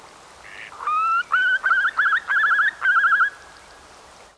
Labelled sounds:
Eurasian Curlew (Numenius arquata)
- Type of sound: call
- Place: Nordfriesland (near Tönning), Schleswig-Holstein, Germany
- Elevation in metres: 0
- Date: 2018-09-17 23:00